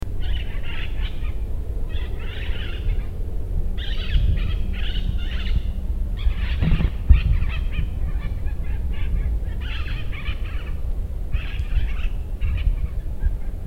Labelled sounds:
White-eyed Parakeet (Psittacara leucophthalmus)
- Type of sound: flight call
- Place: Araraquara, São Paulo, Brazil
- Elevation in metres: 600
- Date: 2011-06-19 07:00
- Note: FNJV 29526 - Casa da Floresta